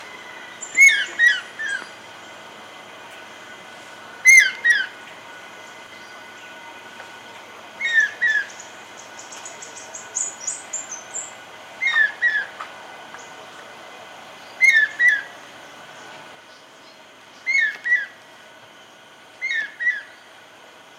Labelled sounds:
Stork-billed Kingfisher (Pelargopsis capensis)
- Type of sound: song
- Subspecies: malaccensis
- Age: adult
- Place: Singapore Botanic Gardens, Singapore
- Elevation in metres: 20
- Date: 2023-11-24 10:00